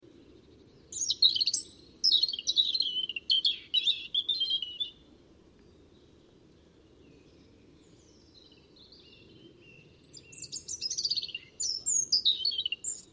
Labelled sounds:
European Robin (Erithacus rubecula)
- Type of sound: song
- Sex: male
- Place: Optevoz, Isère, Auvergne-Rhône-Alpes, France
- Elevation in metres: 380
- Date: 2020-03-01 09:30